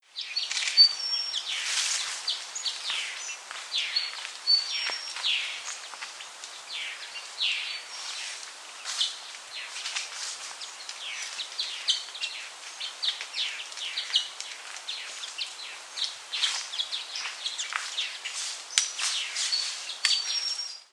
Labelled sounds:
Grey-headed Parrotbill (Psittiparus gularis)
- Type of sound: call
- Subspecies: transfluvialis
- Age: adult
- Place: Gaoligongshan National Nature Reserve, China
- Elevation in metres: 1800
- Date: 2019-12-30 12:00